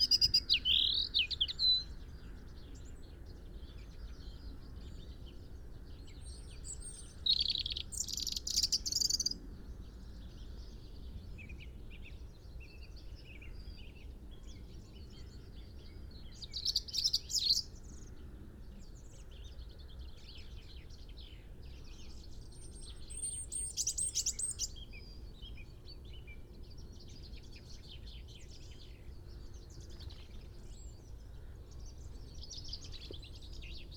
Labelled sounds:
European Robin (Erithacus rubecula)
- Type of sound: song